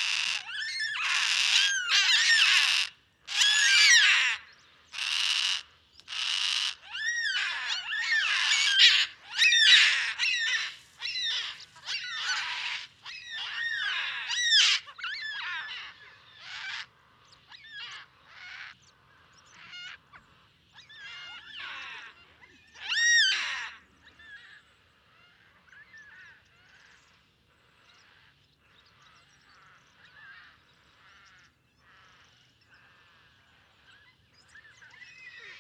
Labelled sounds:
Yellow-tailed Black Cockatoo (Zanda funerea)